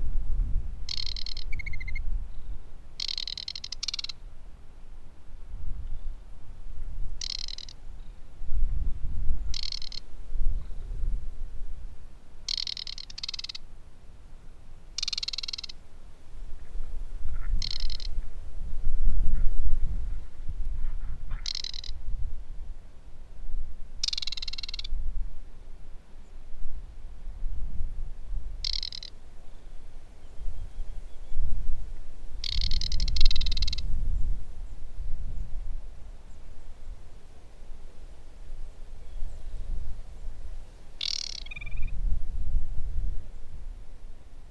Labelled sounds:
Aquatic Warbler (Acrocephalus paludicola)
- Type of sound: song